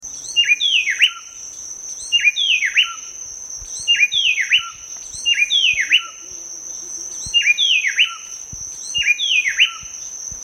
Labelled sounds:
Sooty-headed Wren (Pheugopedius spadix)
- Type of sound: song
- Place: cloud forest at Pirre Camp, Cerro Pirre, Darien, Panama
- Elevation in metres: 1300
- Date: 2009-06-25 15:00
- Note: Alternat song, employed somewhat less frequently than the primary song